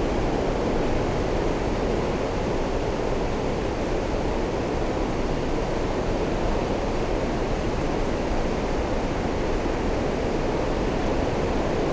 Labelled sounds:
Gyrfalcon (Falco rusticolus)
- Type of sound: song